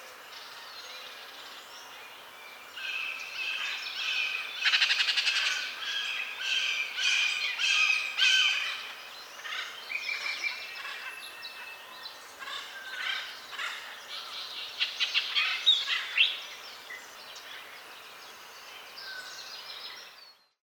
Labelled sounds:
Bullock's Oriole (Icterus bullockii)